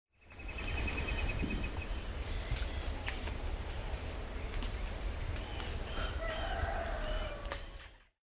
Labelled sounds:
Turquoise Tanager (Tangara mexicana)
- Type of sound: call
- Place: Entre Rios, Bahia., Brazil
- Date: 2011-08-04 6:41